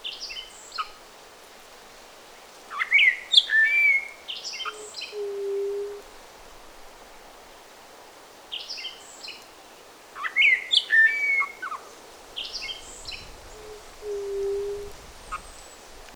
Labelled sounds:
Blue Mockingbird (Melanotis caerulescens)
- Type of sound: song